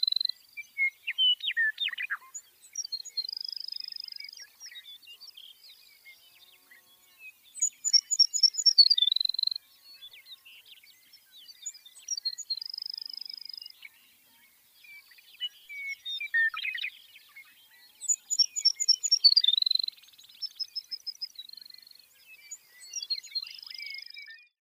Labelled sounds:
Baird's Sparrow (Centronyx bairdii)
- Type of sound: song